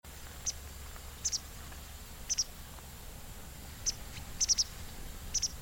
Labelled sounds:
White Wagtail (Motacilla alba)
- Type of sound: flight call
- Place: Dhofar Governorate, Oman
- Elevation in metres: 130
- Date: 2023-10-28 06:30